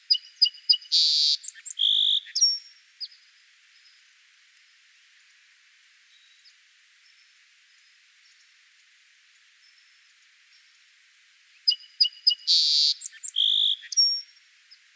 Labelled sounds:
Song Sparrow (Melospiza melodia)
- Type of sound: song
- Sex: male
- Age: adult
- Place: Lower San Antonio Canyon, San Bernardino County, California, United States
- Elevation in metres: 760
- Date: 2021-04-24 10:14